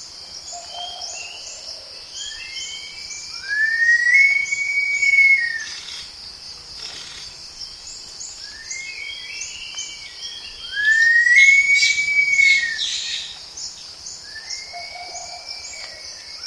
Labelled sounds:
Green-backed Kingfisher (Actenoides monachus)
- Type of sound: song